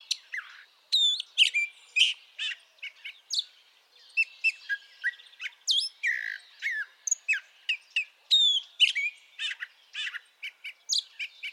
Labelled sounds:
Ocellated Thrasher (Toxostoma ocellatum)
- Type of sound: song
- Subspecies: villai
- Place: San Pablo Etla, Oaxaca, Mexico
- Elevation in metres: 1700
- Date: 2021-04-09 07:30